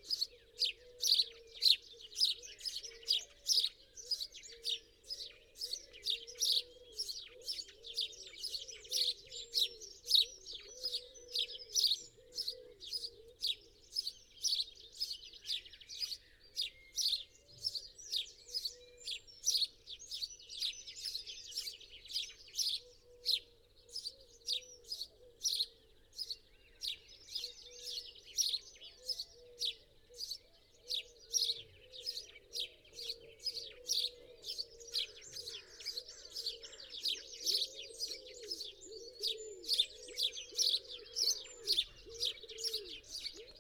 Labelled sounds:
House Sparrow (Passer domesticus)
- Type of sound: song